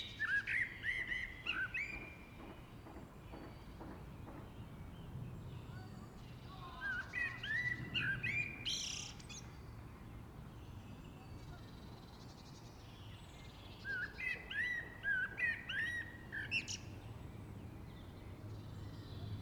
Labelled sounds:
Common Blackbird (Turdus merula)
- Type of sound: song